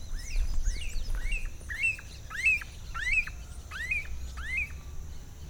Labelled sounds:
Smooth-billed Ani (Crotophaga ani)
- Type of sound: song
- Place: Las Lajas, Chiriqui, Panama
- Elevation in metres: 20
- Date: 2017-05-02 06:34
- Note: Singing while flying 4 m overhead